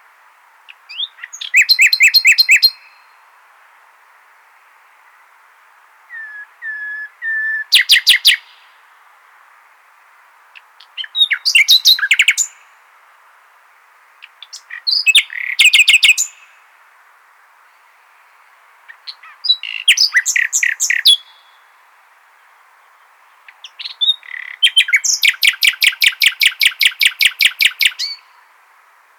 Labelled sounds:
Common Nightingale (Luscinia megarhynchos)
- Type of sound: song